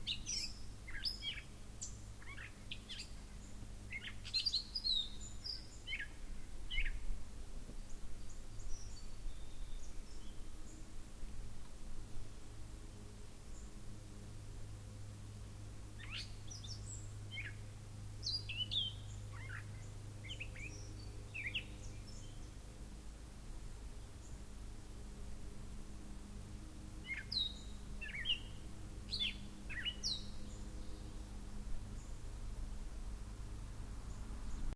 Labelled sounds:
Grey Catbird (Dumetella carolinensis)
- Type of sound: song